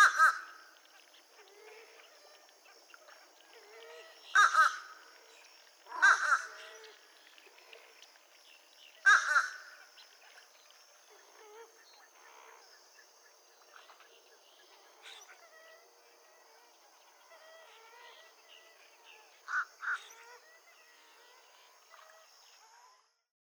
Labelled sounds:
Fish Crow (Corvus ossifragus)